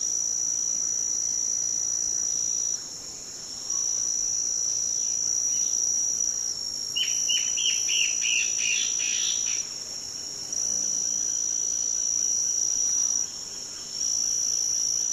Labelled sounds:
Peruvian Warbling Antbird (Hypocnemis peruviana)
- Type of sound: song